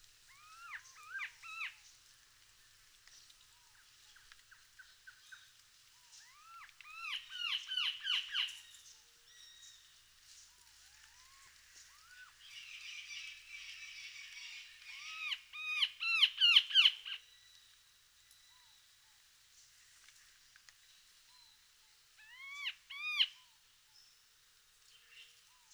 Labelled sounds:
Citreoline Trogon (Trogon citreolus)
- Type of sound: song
- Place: Oax, Mex, parque Nacional Huatulco, Mexico
- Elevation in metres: 100
- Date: 2024-03-14 09:49